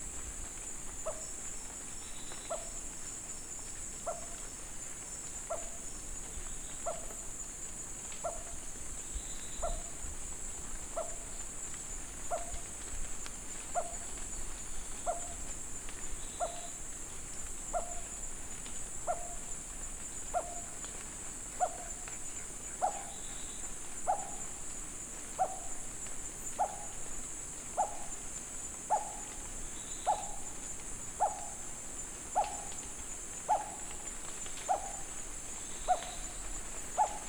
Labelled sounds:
Palau Owl (Otus podarginus)
- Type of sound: song